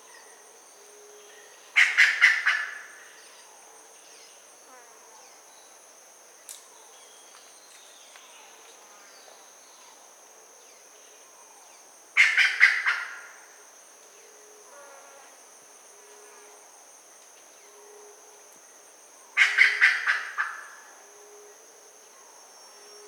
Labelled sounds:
Malayan Peacock-Pheasant (Polyplectron malacense)
- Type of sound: alarm call